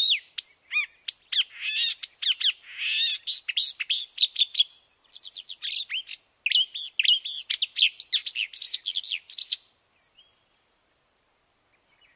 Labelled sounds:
Marsh Warbler (Acrocephalus palustris)